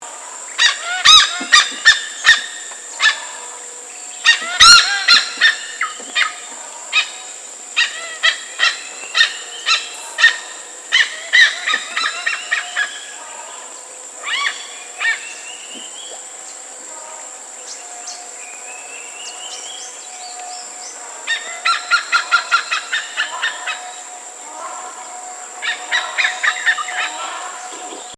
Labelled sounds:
Oriental Pied Hornbill (Anthracoceros albirostris)
- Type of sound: song
- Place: Sukau, Lower Kinabatangan River, Sabah, Borneo, Malaysia
- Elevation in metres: 50